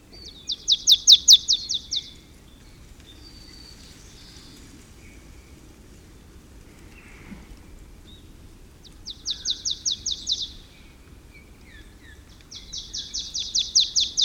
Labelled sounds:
Marsh Tit (Poecile palustris)
- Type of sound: song